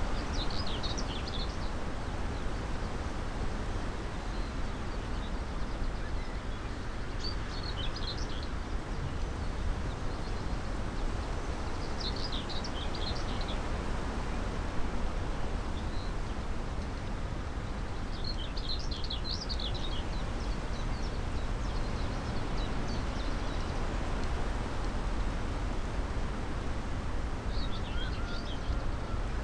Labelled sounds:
Common Chiffchaff (Phylloscopus collybita)